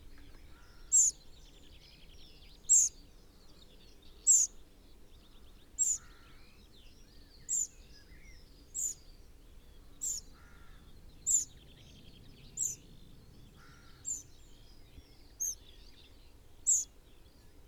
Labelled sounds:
Eurasian Wren (Troglodytes troglodytes)
- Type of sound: begging call, call
- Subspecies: troglodytes
- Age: juvenile
- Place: Ryedale District (near West Lutton), North Yorkshire, England, United Kingdom
- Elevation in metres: 100
- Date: 2021-06-21 05:47